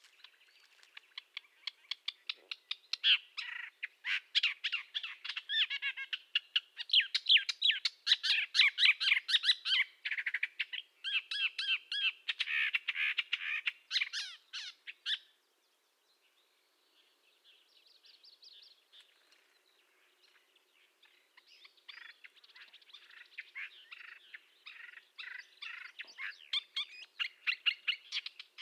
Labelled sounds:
Thick-billed Warbler (Arundinax aedon)
- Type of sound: song